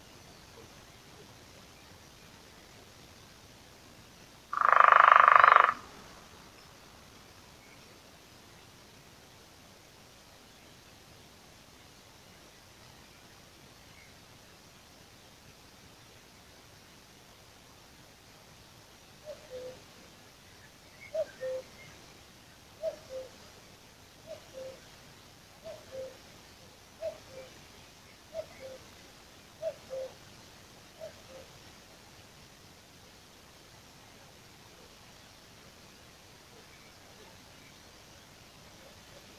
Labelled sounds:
Lesser Spotted Woodpecker (Dryobates minor)
- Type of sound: drumming